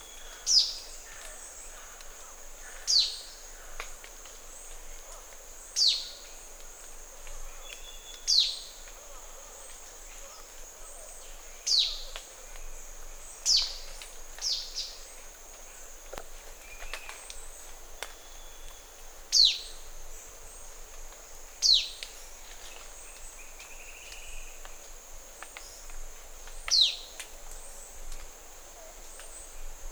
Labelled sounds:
Black-throated Antbird (Myrmophylax atrothorax)
- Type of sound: chamado